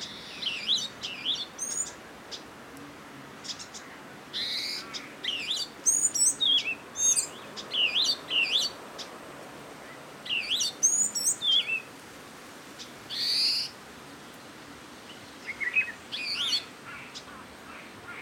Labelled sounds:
Northern Black Flycatcher (Melaenornis edolioides)